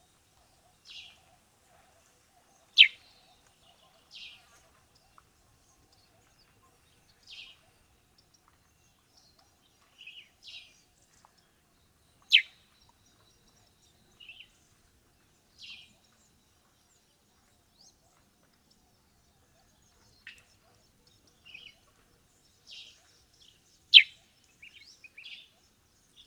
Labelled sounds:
Northern Grey-headed Sparrow (Passer griseus)
- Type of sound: call